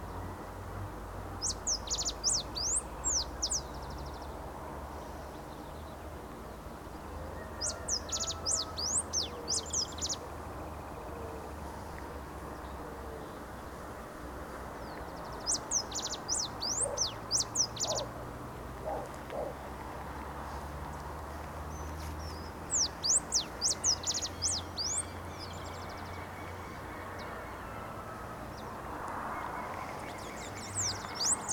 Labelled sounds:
Ringed Warbling Finch (Microspingus torquatus)
- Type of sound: song